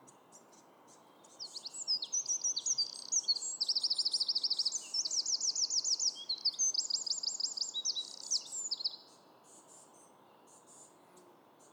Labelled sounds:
Eurasian Wren (Troglodytes troglodytes)
- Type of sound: song